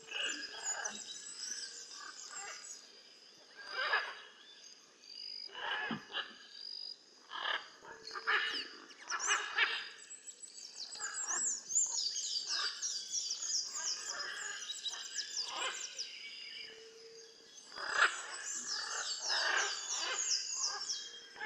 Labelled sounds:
Blue-and-yellow Macaw (Ara ararauna)
- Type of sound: call